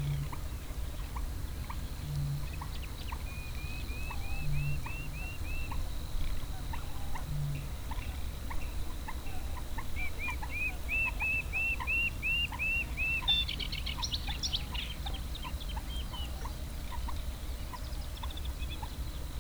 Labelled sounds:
Moustached Warbler (Acrocephalus melanopogon)
- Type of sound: song